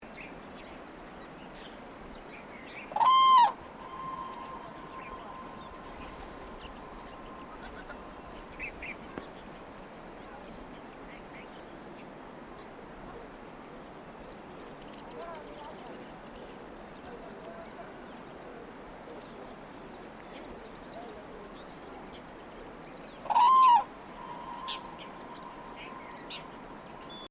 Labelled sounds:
Black-necked Crane (Grus nigricollis)
- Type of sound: song
- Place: Sangti Valley, Arunachal Pradesh, India
- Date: 2009-02-10
- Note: Single wintering bird feeding in paddies